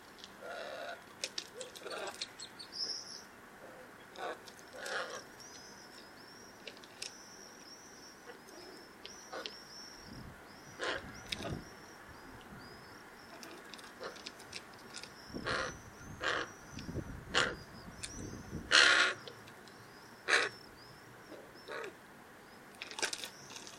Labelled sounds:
Hooded Crow (Corvus cornix)
- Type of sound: begging call, call
- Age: adult, juvenile
- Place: Berlin-Kreuzberg, Germany
- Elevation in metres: 40
- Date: 2022-07-22 08:31
- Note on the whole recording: Family of Hooded crows (Corvus cornix), a hen, her helper and up to three chicks, communicate while foraging. Urban enviroment with maple, poplar, basswood and plane trees, and also some bushes and lawns. Feeding place covered with gravel. 22°C, light wind nw, overcast. WS853. Gain: 0 dB; NR: -6 dB; LPF: No; HPF: No. Bird ID verified by automatic wildlife camera